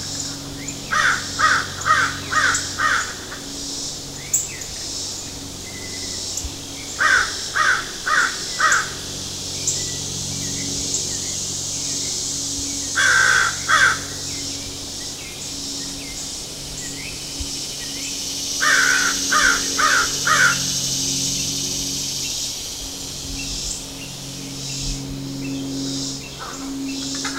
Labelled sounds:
American Crow (Corvus brachyrhynchos)
- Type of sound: call